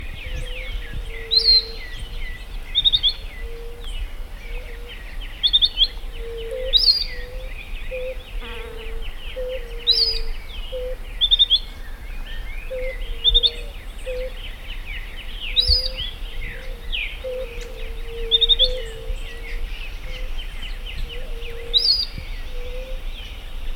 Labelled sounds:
Piratic Flycatcher (Legatus leucophaius)
- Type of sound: song
- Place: Guataparo area, Carabobo, Venezuela
- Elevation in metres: 500
- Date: 1995-04-02 08:00
- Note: ID certainty 100%. (Archiv. tape 16 side B track 23 seq. A)